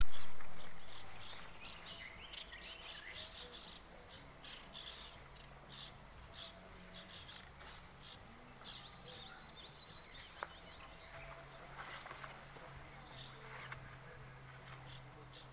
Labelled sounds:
White-winged Tern (Chlidonias leucopterus)
- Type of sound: flight call
- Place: Cheboksary, gorod Cheboksary, Chuvashia, Russian Federation
- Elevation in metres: 110
- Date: 2013-05-11 14:00